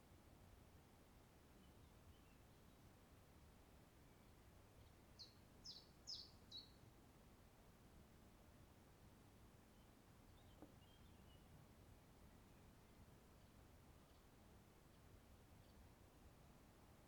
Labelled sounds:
Common Chiffchaff (Phylloscopus collybita)